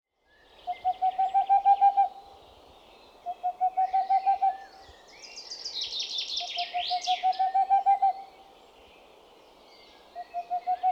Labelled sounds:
Boreal Owl (Aegolius funereus)
- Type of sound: song
- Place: Kolochava, Mizhhirs'kyi district, Zakarpattia Oblast, Ukraine
- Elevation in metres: 1300
- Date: 2023-05-12 09:15